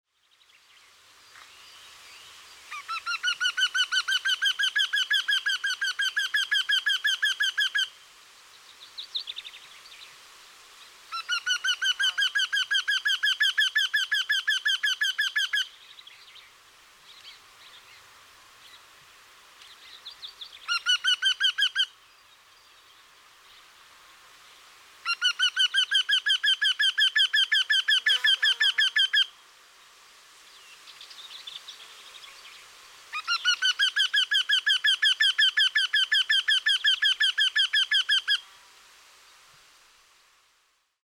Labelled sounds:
Eurasian Wryneck (Jynx torquilla)
- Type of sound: song
- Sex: male
- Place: Campiña (near Andújar), Jaén, Andalucía, Spain
- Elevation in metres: 280
- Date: 2019-04-13 15:00